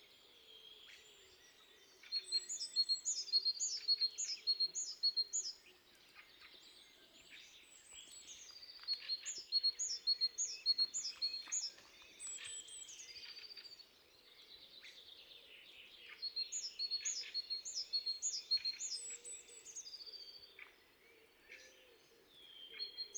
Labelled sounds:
Great Tit (Parus major)
- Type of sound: call